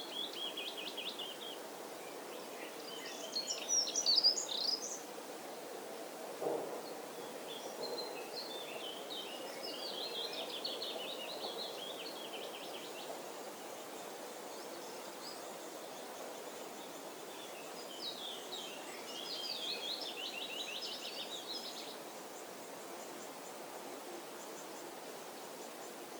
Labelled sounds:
Eurasian Blackcap (Sylvia atricapilla)